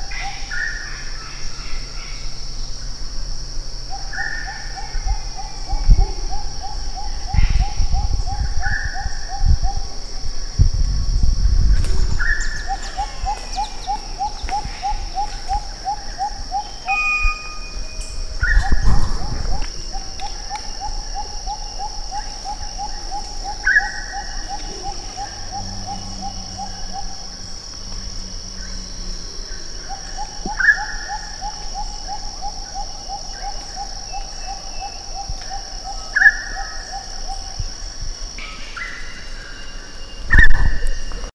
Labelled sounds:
Amboyna Cuckoo-Dove (Macropygia amboinensis)
- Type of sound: song